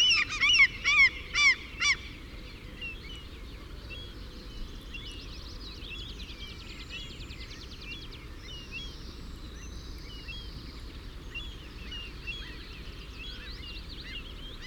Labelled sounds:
Common Gull (Larus canus)